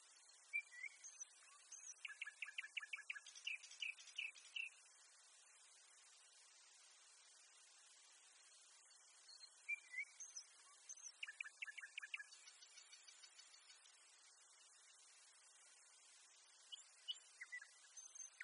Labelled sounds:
Thrush Nightingale (Luscinia luscinia)
- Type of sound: song